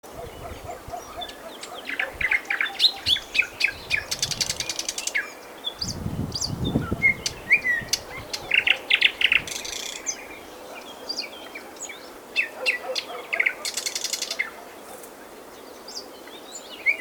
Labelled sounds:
Common Nightingale (Luscinia megarhynchos)
- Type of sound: song
- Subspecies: golzii
- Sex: male
- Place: Temirlan, Ordabasy District, South Kazakhstan, Kazakhstan
- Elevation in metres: 280
- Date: 2014-05-15 05:00